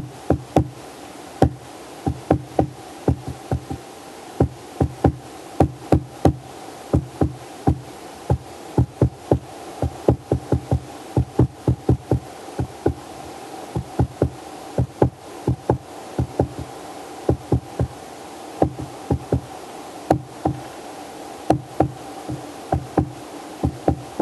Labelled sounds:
Black Woodpecker (Dryocopus martius)
- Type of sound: drumming